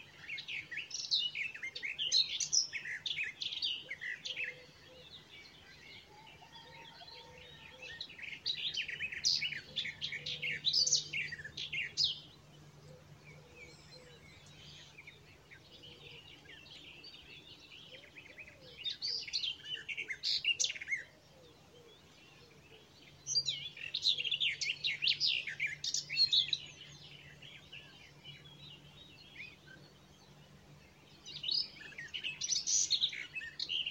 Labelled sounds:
Garden Warbler (Sylvia borin)
- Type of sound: song